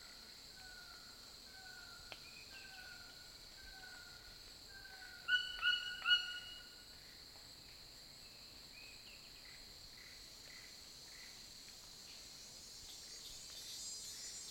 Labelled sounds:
White-throated Toucan (Ramphastos tucanus)